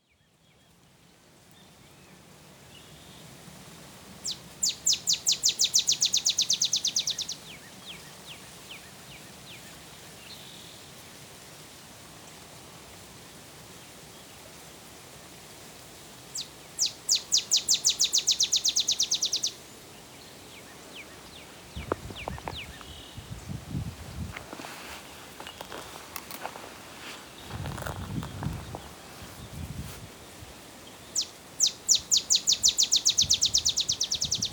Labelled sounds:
Olive Sparrow (Arremonops rufivirgatus)
- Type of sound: song
- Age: adult
- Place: Salineno Wildlife Preserve, Starr County, Texas, United States
- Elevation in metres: 60
- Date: 2022-02-22 10:18
- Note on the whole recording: natural vocalization from a thorny shrub eye level